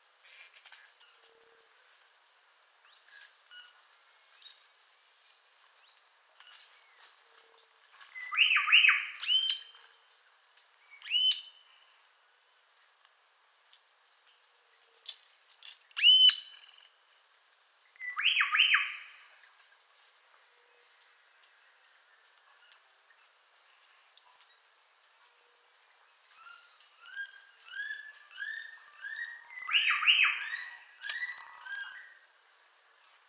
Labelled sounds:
Moustached Wren (Pheugopedius genibarbis)
- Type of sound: song